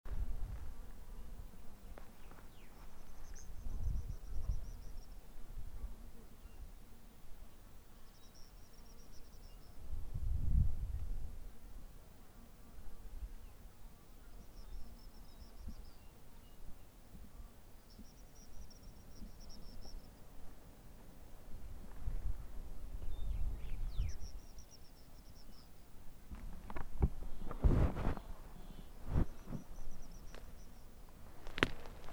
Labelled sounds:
Andean Swift (Aeronautes andecolus)
- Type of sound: flight call
- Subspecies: andecolus
- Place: Rio Seco, Yavi, Jujuy, Argentina
- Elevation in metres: 3500
- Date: 2012-02-14 14:00